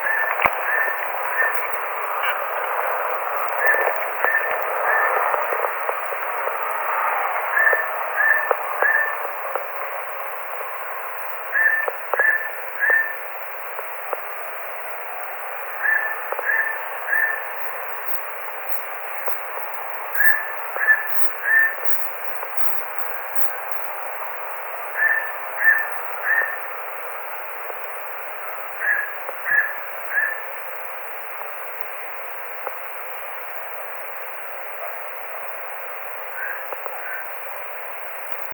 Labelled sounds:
Andaman Crake (Rallina canningi)
- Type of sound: song
- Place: Laxmipur_North_Andaman_Island_India, India
- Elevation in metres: 10
- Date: 2022-03-18 17:19